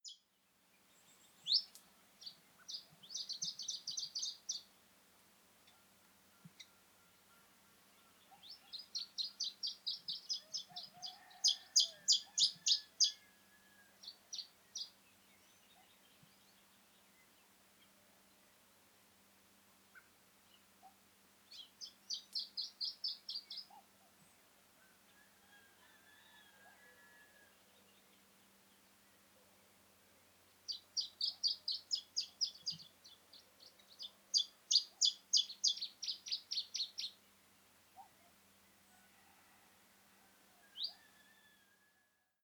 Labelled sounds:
Canary Islands Chiffchaff (Phylloscopus canariensis)
- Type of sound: song
- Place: Anaga (near Las Casas de la Cumbre), Santa Cruz de Tenerife, Canarias, Spain
- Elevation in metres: 850
- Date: 2016-04-13 10:00
- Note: ZOOM H2n ; High Pass Filter 1500Hz 6db